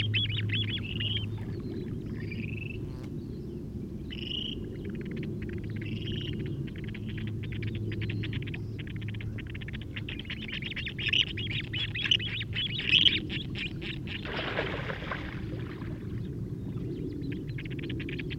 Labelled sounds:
Clark's Grebe (Aechmophorus clarkii)